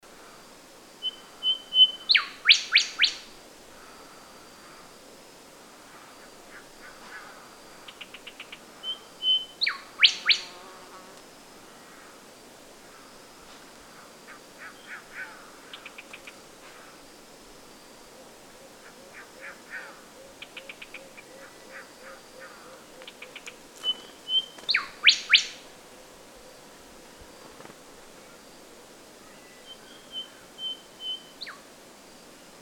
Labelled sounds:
Hooded Whistler (Pachycephala implicata)
- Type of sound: song
- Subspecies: implicata
- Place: Chupukama Ridge Guadalcanal 1470m, Solomon Islands
- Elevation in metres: 1470
- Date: 2015-09-15 15:03